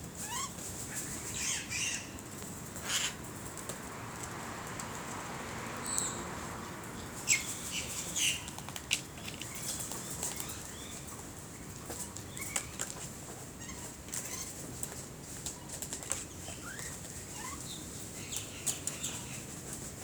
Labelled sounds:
Australian White Ibis (Threskiornis molucca)
- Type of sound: call